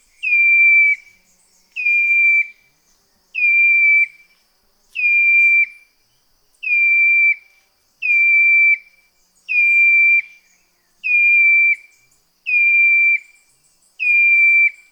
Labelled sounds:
Slaty-capped Shrike-Vireo (Vireolanius leucotis)
- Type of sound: song